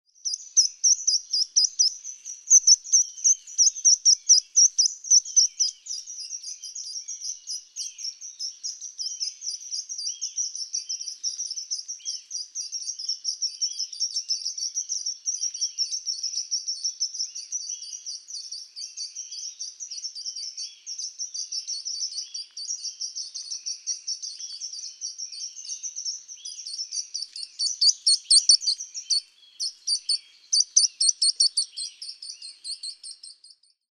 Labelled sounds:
Thorn-tailed Rayadito (Aphrastura spinicauda)
- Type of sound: call
- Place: Reserva Nacional Altos de Lircay, VII Región, Chile
- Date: 2018-12-01 09:00